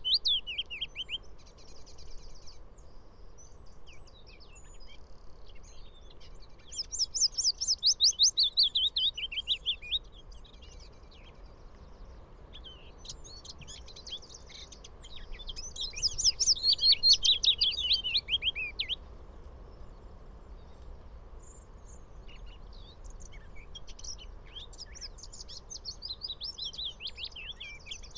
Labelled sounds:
Willow Warbler (Phylloscopus trochilus)
- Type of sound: song